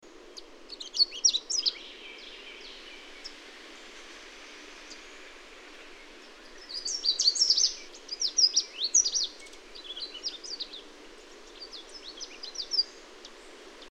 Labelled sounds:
Canada Warbler (Cardellina canadensis)
- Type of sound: call, song
- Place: Oxford, Lafayette County, Mississippi, United States
- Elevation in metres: 160
- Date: 2016-05-08 08:00